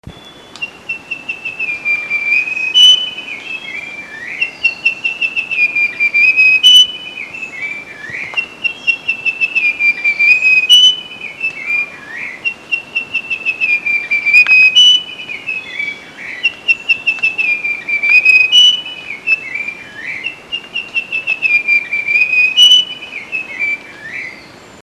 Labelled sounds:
Russet-crowned Warbler (Myiothlypis coronata)
- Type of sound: song
- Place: Huiquilla (ACP) - Amazonas, Peru
- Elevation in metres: 2500